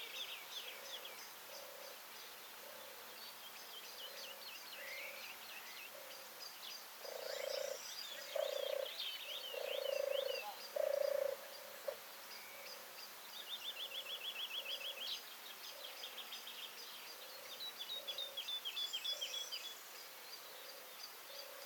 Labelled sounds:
European Turtle Dove (Streptopelia turtur)
- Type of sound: song